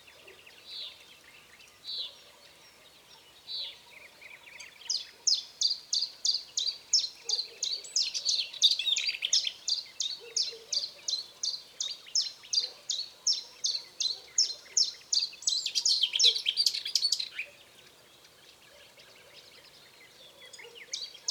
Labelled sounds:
Common Chiffchaff (Phylloscopus collybita)
- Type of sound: song